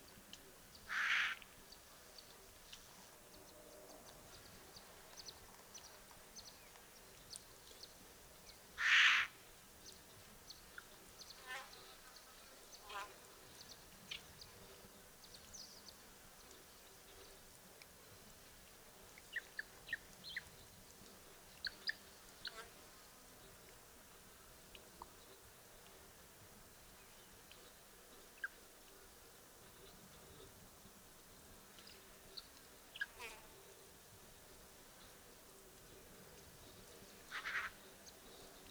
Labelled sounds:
Eurasian Hoopoe (Upupa epops)
- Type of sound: call